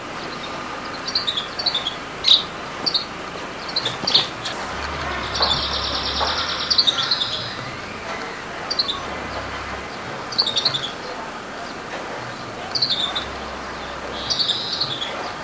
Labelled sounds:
Yellow-breasted Greenfinch (Chloris spinoides)
- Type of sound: song
- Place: Saryo, Kinnaur, Himachal Pradesh, India
- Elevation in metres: 2800
- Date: 2014-06-23 06:30
- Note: A single male calling from a tree in a parking lot. Two females of the same species on the same tree were foraging